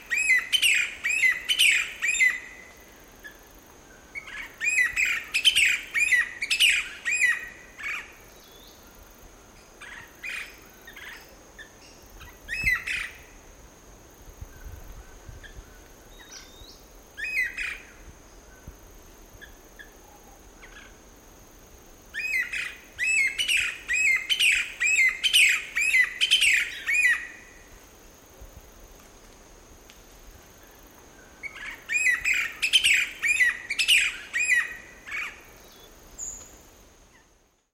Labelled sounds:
Black Nunbird (Monasa atra)
- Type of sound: song